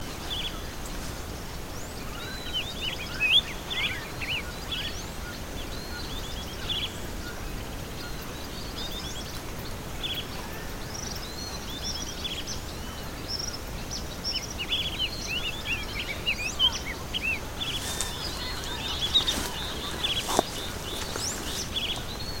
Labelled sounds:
Black-faced Tanager (Schistochlamys melanopis)
- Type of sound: song
- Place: Paragominas, PA, Brazil, Bacia 245
- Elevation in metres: 245
- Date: 2010-10-07 07:15
- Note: pasture